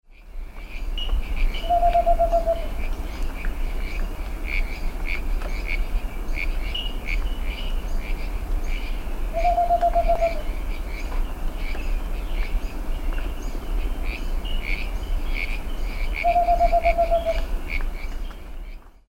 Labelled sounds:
White-throated Screech Owl (Megascops albogularis)
- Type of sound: song
- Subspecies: albogularis
- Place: Esmeraldas: Cayapachupa, Cordillera de Toisán, Cotacachi-Cayapas Ecological Reserve, Ecuador
- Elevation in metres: 3200